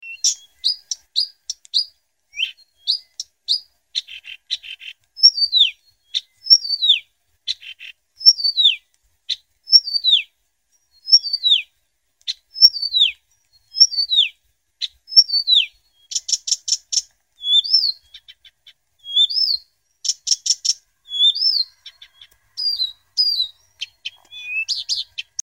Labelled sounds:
Blyth's Reed Warbler (Acrocephalus dumetorum)
- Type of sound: song
- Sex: male
- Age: adult
- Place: Säter Municipality, Dalarnas län, Sweden
- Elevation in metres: 120
- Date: 2019-05-26 00:30
- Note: Started claiming territory on the previous territory on year 2018, NYBO 1, Gustafs, and then successfully reproduced on the site. A ditch with shrubs and herb vegetation, adjacent to agricultural land. One of three territory-claiming birds, within earshot of each other, in the very same area where Acrocephalus dumetorum was reproduced with two pairs in 2018. One of the other males is heard singing in the background. Smartphone LG G4, processed: noise reduction